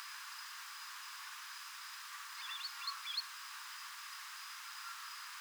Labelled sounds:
Green Sandpiper (Tringa ochropus)
- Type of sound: flight call, nocturnal flight call
- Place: Aljarafe (near Sanlúcar la Mayor), Sevilla, Andalucía, Spain
- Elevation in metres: 140
- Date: 2023-07-06 04:20